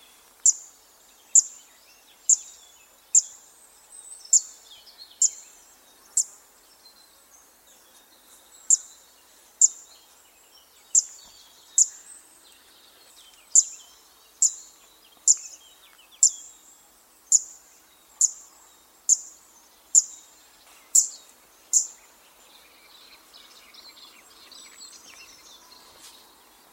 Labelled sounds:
Zitting Cisticola (Cisticola juncidis)
- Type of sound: song
- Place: Margem do Rio Minho, Vila Nova de Cerveira, Viana do Castelo, Portugal
- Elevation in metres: 0
- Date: 2022-06-18 09:49